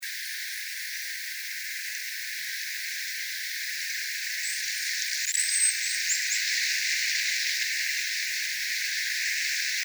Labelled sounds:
Band-tailed Fruiteater (Pipreola intermedia)
- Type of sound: call
- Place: 'Siberia', Santa Cruz dept., Bolivia
- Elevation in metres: 2600
- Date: 2007-07-05 09:00
- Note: One response to playback from a single individual about 2m up in temperate humid woodland by road. Heavy wind and clouds passing just over ridge